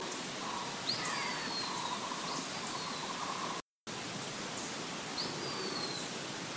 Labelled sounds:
Cuban Pewee (Contopus caribaeus)
- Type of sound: song
- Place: Soplillar, Matanzas Province, Cuba
- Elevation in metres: 10
- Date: 2016-01-16 11:00
- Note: Composite of two calls and amplified 30dB. This is a low-quality recording from an iPhone, but I'm uploading it because there is only one other Cuban Pewee recording on file from Cuba